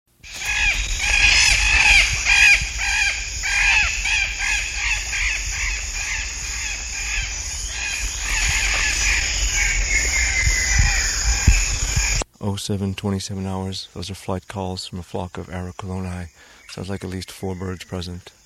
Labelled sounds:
Blue-headed Macaw (Primolius couloni)
- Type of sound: call
- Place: Pantiacolla Lodge, Manu, Madre de Dios, Peru
- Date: 2000-06-15 7:27